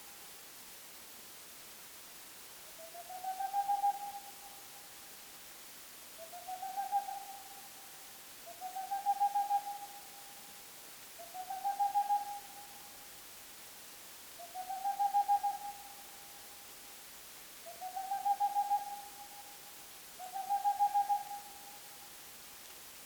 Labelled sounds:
Boreal Owl (Aegolius funereus)